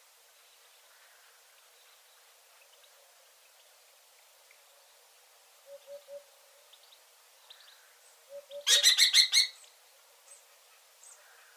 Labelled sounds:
Common Kestrel (Falco tinnunculus)